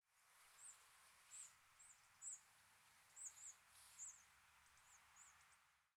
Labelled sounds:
Hawfinch (Coccothraustes coccothraustes)
- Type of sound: flight call
- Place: Arrondissement de Grenoble (near Monestier-de-Clermont), Isere, Auvergne-Rhône-Alpes, France
- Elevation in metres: 900
- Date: 2023-10-28 08:30